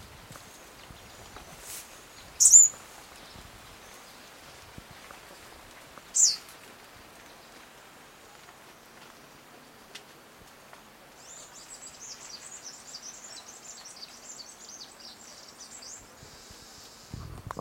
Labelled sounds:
Newton's Sunbird (Anabathmis newtonii)